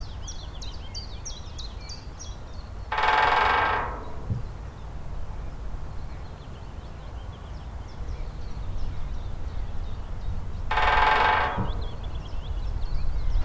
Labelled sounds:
Great Spotted Woodpecker (Dendrocopos major)
- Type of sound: drumming
- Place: Diemerpark, Amsterdam, Netherlands
- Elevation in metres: -2
- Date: 2010-04-27
- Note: This bird was frequently drumming in an iron electisity tower